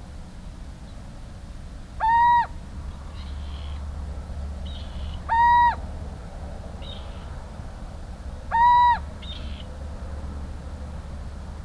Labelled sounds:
Little Owl (Athene noctua)